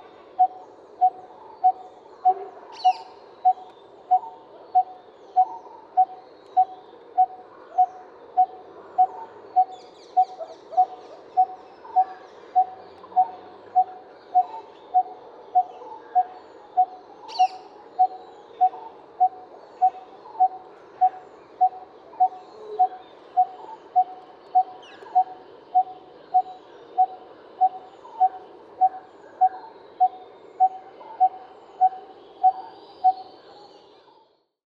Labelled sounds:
Coppersmith Barbet (Psilopogon haemacephalus)
- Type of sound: song